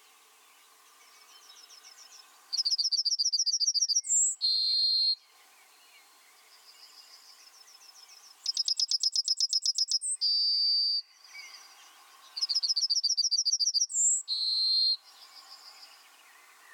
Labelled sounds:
Yellowhammer (Emberiza citrinella)
- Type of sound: song